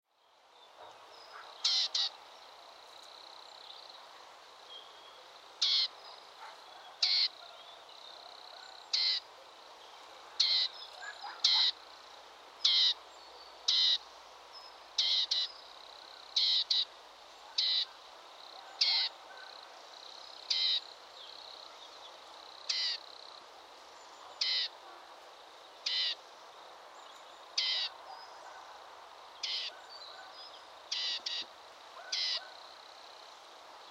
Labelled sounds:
Dartford Warbler (Curruca undata)
- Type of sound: call
- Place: Xinzo, Brión, A Coruña, Galicia, Spain
- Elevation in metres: 100
- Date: 2022-09-28 18:00
- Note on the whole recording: HPF 1200 Hz